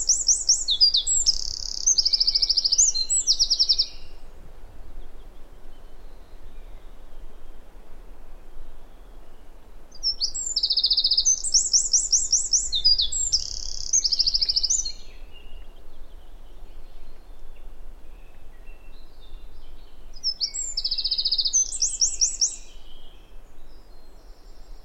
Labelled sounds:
Eurasian Wren (Troglodytes troglodytes)
- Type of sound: song